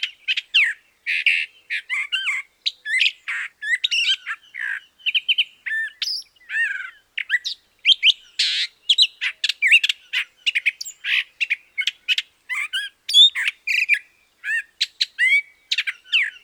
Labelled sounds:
Long-billed Thrasher (Toxostoma longirostre)
- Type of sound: song